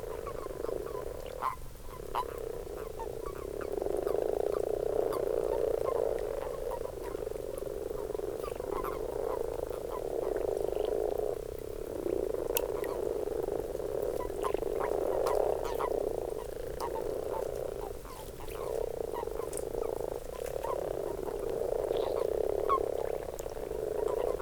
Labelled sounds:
Common Frog (Rana temporaria)
- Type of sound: advertisement call